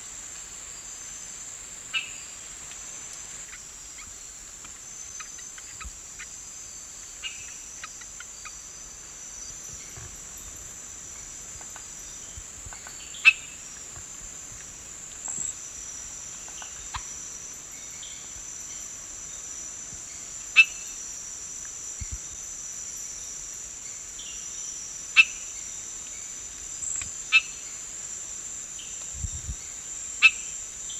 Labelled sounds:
Pristimantis chiastonotus